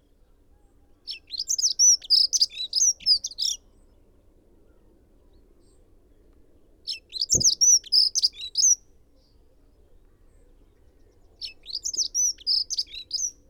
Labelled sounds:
Dunnock (Prunella modularis)
- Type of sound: song